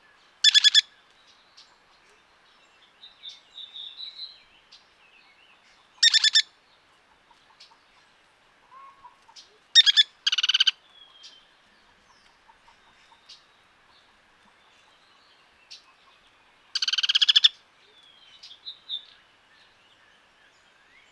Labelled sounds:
Blackish-headed Spinetail (Synallaxis tithys)
- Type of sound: call